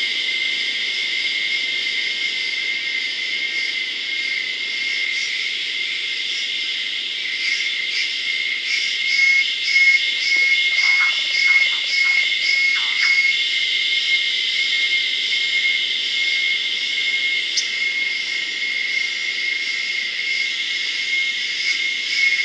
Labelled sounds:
Golden Bowerbird (Prionodura newtoniana)
- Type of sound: display